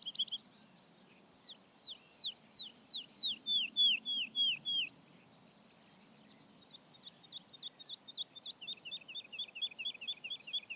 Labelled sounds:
Woodlark (Lullula arborea)
- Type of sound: song